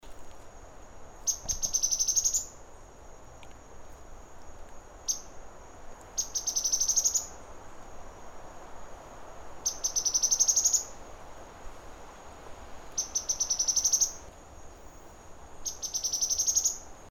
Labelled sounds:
Plain Xenops (Xenops minutus)
- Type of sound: song
- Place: Altos del Torreón, Altos de Cerro Azul, Panama
- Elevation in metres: 800
- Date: 2014-01-01 10:30